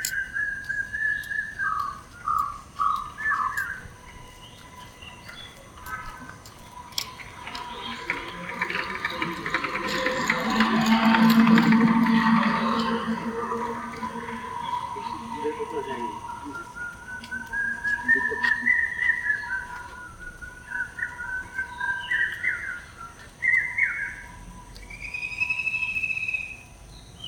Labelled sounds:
Jungle Owlet (Glaucidium radiatum)
- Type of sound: call